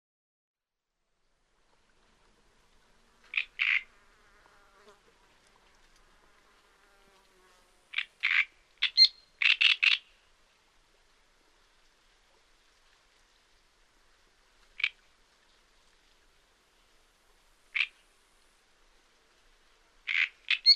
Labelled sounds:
Great Reed Warbler (Acrocephalus arundinaceus)
- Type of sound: song
- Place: Korghalzyn, Kazakhstan
- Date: 2023-05-28 14:30
- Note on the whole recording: Hesitant song